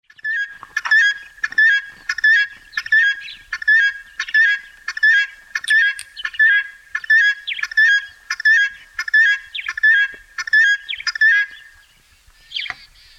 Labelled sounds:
Helmeted Guineafowl (Numida meleagris)
- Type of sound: call
- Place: Serengeti National Park (Lobo), Mara, Tanzania
- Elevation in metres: 1800
- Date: 2011-11-17 08:08